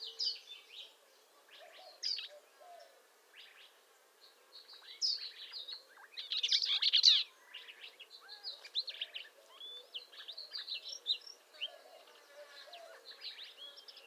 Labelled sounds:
Curve-billed Thrasher (Toxostoma curvirostre)